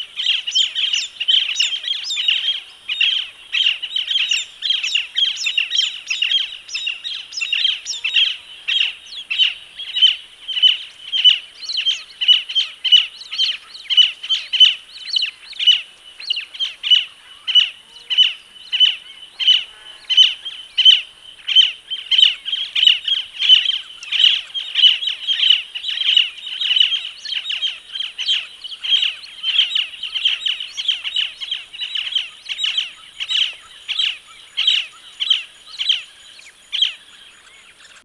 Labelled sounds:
Banded Quail (Philortyx fasciatus)
- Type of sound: call